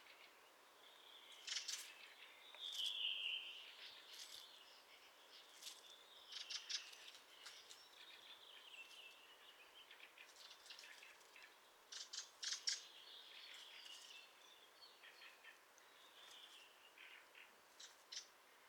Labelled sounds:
Redwing (Turdus iliacus)